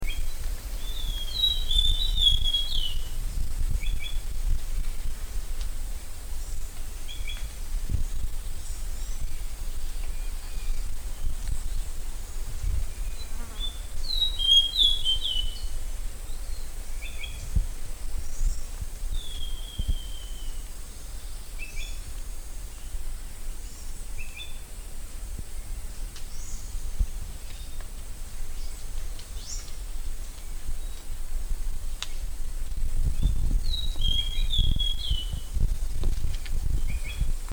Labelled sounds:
Blue-black Grosbeak (Cyanoloxia cyanoides)
- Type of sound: song
- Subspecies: cyanoides
- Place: Maldonado, Esmeraldas, Ecuador
- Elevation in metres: 50
- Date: 2006-05-30 10:30